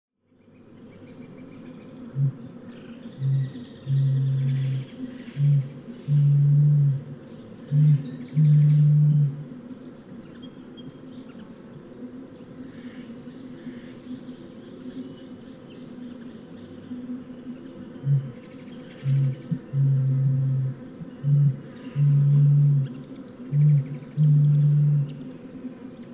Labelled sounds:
Horned Guan (Oreophasis derbianus)
- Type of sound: song
- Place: Unión Reforma, San Marcos, Guatemala
- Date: 2024-02-14 07:00
- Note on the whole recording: Booming of a male bird